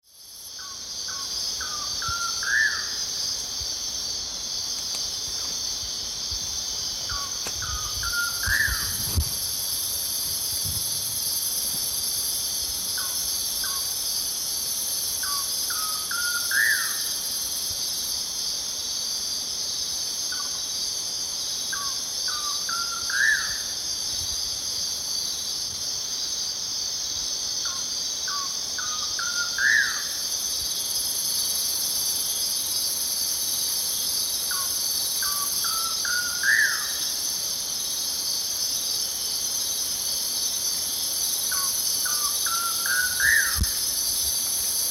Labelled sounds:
Choco Poorwill (Nyctiphrynus rosenbergi)
- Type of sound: song
- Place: Rio Canandé Reserve, Esmeraldas, Ecuador
- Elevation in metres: 350
- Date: 2000-11-10 19:00